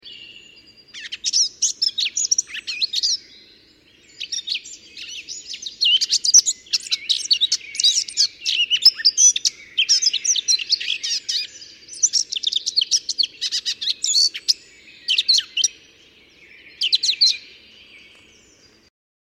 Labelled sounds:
Eurasian Blackcap (Sylvia atricapilla)
- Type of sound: song
- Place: Vaux-en-Bugey, Ain, Auvergne-Rhône-Alpes, France
- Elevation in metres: 600
- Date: 2018-04-12 08:30